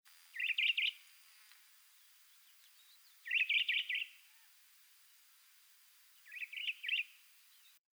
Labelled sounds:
Crissal Thrasher (Toxostoma crissale)
- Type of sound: call
- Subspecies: crissale
- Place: Silver Creek, Cave Creek Canyon, Cochise County, Arizona, United States
- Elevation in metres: 1500
- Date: 2011-10-12 07:46